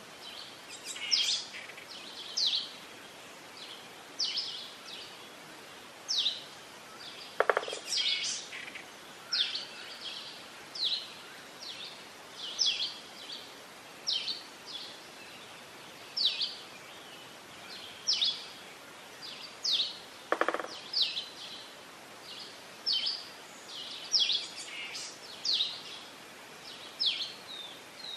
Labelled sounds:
Chivi Vireo (Vireo chivi)
- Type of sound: song